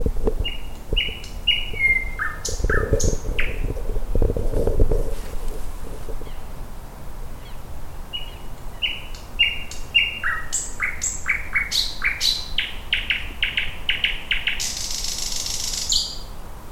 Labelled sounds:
Thrush Nightingale (Luscinia luscinia)
- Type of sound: song
- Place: Umeå, Umeå, Västerbottens län, Sweden
- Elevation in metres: 10
- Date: 2019-06-01 22:30